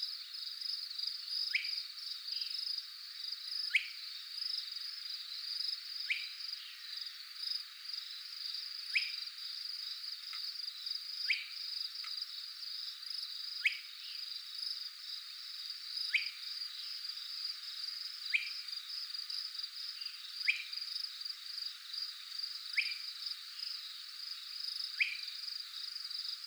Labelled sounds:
Brown-crested Flycatcher (Myiarchus tyrannulus)
- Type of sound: call